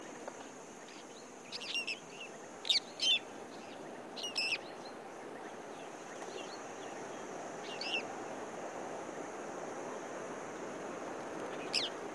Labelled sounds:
African River Martin (Pseudochelidon eurystomina)
- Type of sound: call, flight call
- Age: adult
- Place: Pointe Pongara, Komo-Mondah, Estuaire, Gabon
- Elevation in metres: 10
- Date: 2022-10-22 11:00
- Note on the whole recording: Recorded at one of two small colonies of about 100 birds each, scattered on a narrow sandy coastal savannah